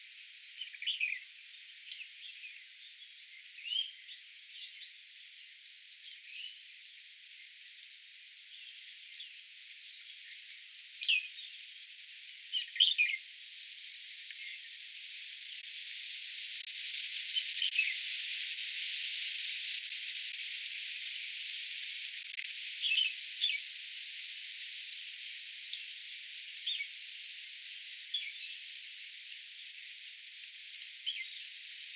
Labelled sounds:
Red-whiskered Bulbul (Pycnonotus jocosus)
- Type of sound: call
- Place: O‘ahu (near Kahuku), Honolulu County, Hawaii, United States
- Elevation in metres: 0
- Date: 2019-10-05 09:03